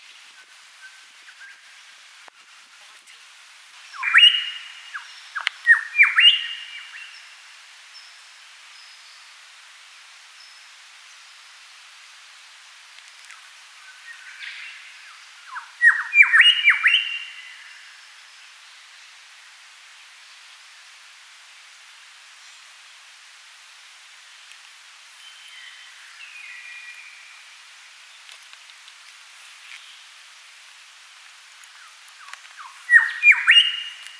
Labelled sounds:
Grey Shrikethrush (Colluricincla harmonica)
- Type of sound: song
- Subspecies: rufiventris
- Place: Williams, Shire of Williams, Western Australia, Australia
- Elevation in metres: 360
- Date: 2018-12-01 09:30